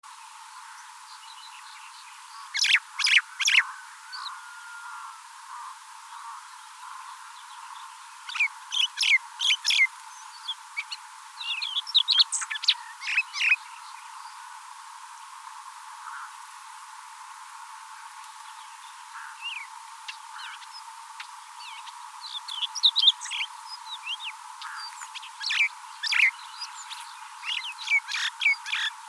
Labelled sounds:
Common Myna (Acridotheres tristis)
- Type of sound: song
- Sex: male
- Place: Kazminwody, Saryagash District, South Kazakhstan, Kazakhstan
- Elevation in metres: 360
- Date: 2014-05-13 05:00